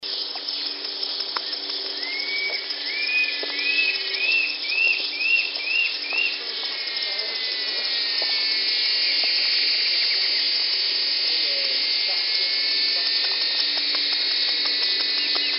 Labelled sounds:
Tufted Antshrike (Mackenziaena severa)
- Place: Puerto Canoas, Iguazú, Misiones, Argentina
- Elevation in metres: 220
- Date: 2005-01-24 11:30